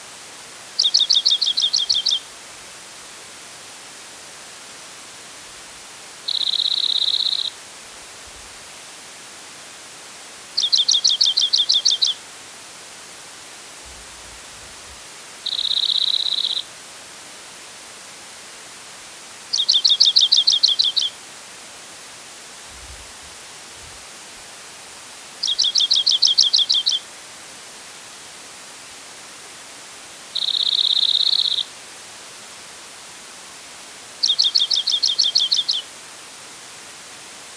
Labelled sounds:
Rock Wren (Salpinctes obsoletus)
- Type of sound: song